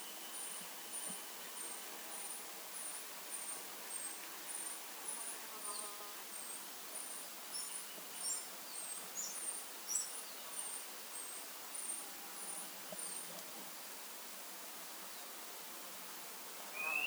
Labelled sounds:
Chestnut-capped Piha (Lipaugus weberi)
- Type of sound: song